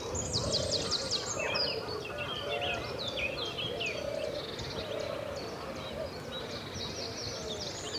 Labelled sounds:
European Turtle Dove (Streptopelia turtur)
- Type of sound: song
- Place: Kalmthout, Antwerpen, Vlaanderen, Belgium
- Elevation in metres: 10
- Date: 2021-04-25 00:00